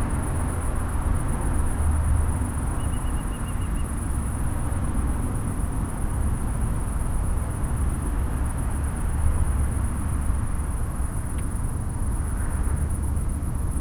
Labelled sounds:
Eurasian Whimbrel (Numenius phaeopus)
- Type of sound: nocturnal flight call
- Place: Fléron, Liège, Wallonie, Belgium
- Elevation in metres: 200
- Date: 2023-08-23 23:28